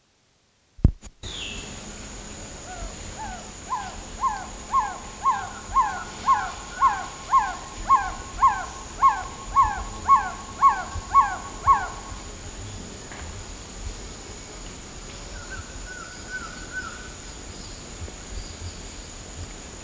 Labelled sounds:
Black-tailed Trogon (Trogon melanurus)
- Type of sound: call
- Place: Noel Kempff Mercado National Park, El Ecanto, Bolivia
- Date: 2001-10-30 15:45
- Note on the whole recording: Perch height 20 m. Distance to mike: 20 m. series of three bouts of calling. Habitat: Evergreen lowland forest, Terra firme forest. Ref: NKM02B181